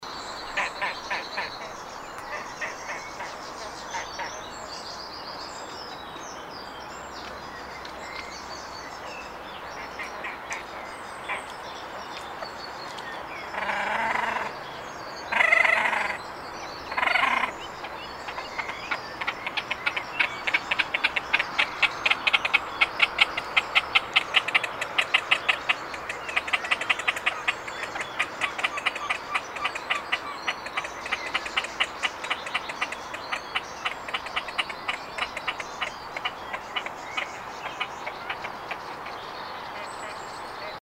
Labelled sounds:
Great Crested Grebe (Podiceps cristatus)
- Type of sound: call
- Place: Linlithgow Loch, West Lothian, Scotland, United Kingdom
- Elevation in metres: 50
- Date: 2013-05-10 08:00